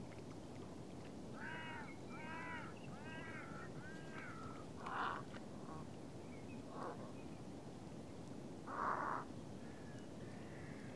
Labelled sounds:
Little Egret (Egretta garzetta)
- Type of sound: call
- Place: Ballyvoge, Cork, County Cork, Ireland
- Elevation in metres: 50
- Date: 2022-03-25 06:30